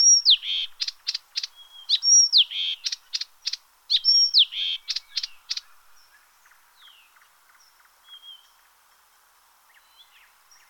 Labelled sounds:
Blyth's Reed Warbler (Acrocephalus dumetorum)